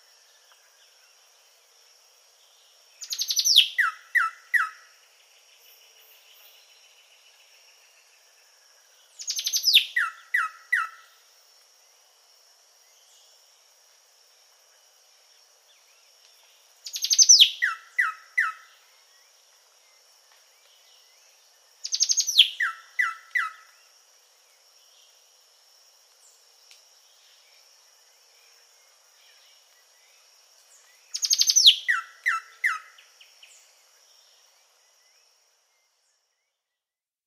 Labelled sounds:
Long-billed Wren (Cantorchilus longirostris)
- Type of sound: call